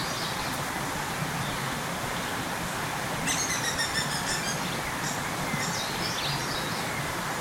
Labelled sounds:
Sepia-capped Flycatcher (Leptopogon amaurocephalus)
- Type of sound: call, subsong
- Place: PP Urugua-i, Misiones, Argentina
- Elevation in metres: 320
- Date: 2018-12-02 09:00